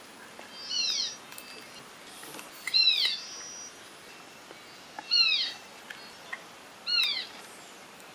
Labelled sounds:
Amazonian Streaked Antwren (Myrmotherula multostriata)
- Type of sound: call
- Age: adult
- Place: Sinop, Ponte do rio Teles Pires, Mato Grosso, Brazil
- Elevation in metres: 320
- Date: 2022-09-19 15:53
- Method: in the hand